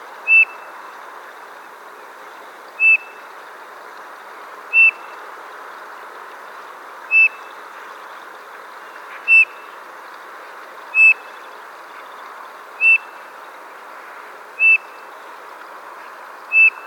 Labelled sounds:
Eurasian Bullfinch (Pyrrhula pyrrhula)